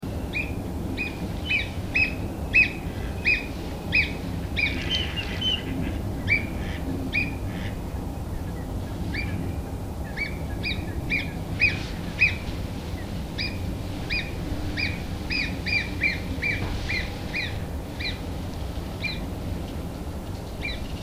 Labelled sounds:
Pied Avocet (Recurvirostra avosetta)
- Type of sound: flight call
- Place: Le Teich, Gironde, Aquitaine, France
- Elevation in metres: 0
- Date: 2013-11-28 12:00
- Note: A single bird flying over a mixed-species flock resting in the middle of a lagoon because the shores were frozen